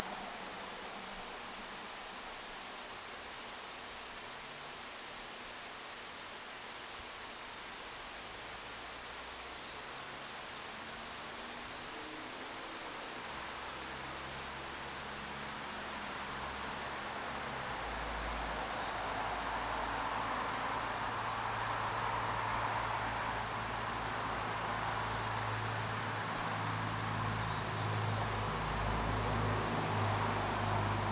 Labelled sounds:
Northern Parula (Setophaga americana)
- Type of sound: song
- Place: Townsend, Tennessee, United States
- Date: 2019-06-14 07:30